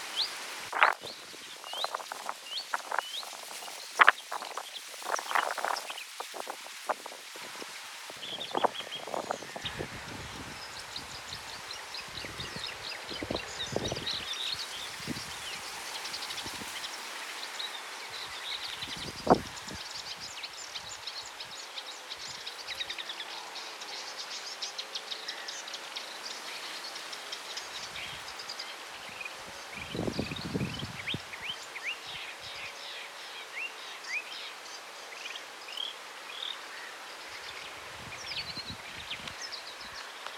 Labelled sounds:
Marsh Warbler (Acrocephalus palustris)
- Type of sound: song